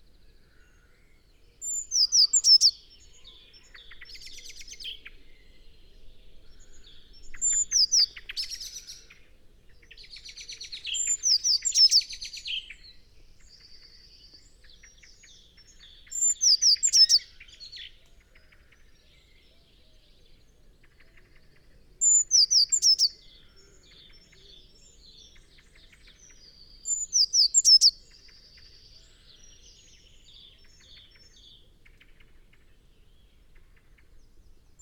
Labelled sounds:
Eurasian Blue Tit (Cyanistes caeruleus)
- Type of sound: song